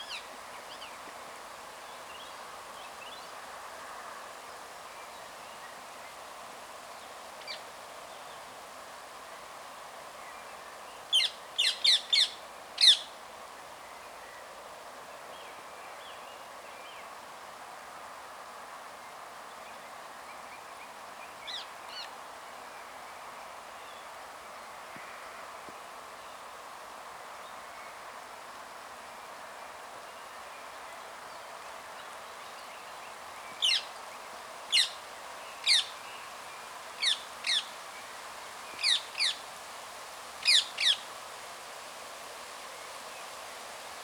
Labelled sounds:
Rose-ringed Parakeet (Psittacula krameri)